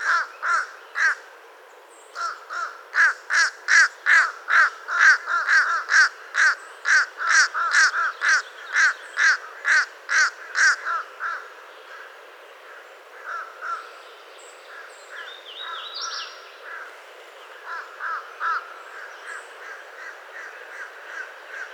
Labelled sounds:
Fish Crow (Corvus ossifragus)
- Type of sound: call